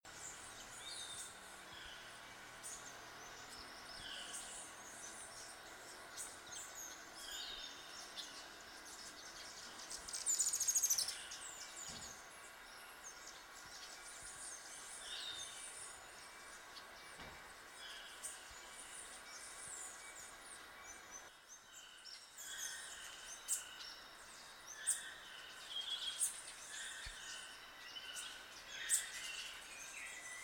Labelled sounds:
Rufous-tailed Hummingbird (Amazilia tzacatl)
- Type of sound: song
- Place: Arenal Volcano NP (Observatory Lodge), Alajuela, Costa Rica
- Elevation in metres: 750
- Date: 2019-02-20 06:30
- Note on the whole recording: I need help with the species that listen. Tkanks in advance